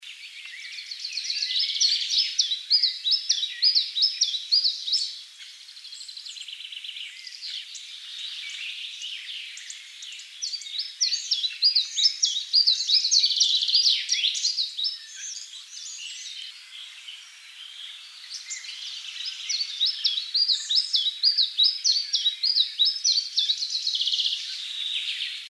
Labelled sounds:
Common Chiffchaff (Phylloscopus collybita)
- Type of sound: song
- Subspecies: tristis
- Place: Mikoszewo, Pomorskie, Poland
- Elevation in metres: 30
- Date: 2020-06-07 05:30